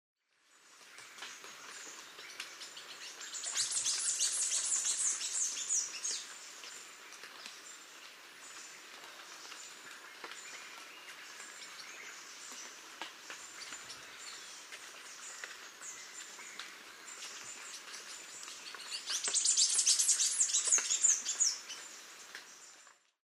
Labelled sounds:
Oleaginous Hemispingus (Sphenopsis frontalis)
- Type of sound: call
- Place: Piedra del Amor, Huila, Colombia
- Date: 2021-11-16 06:30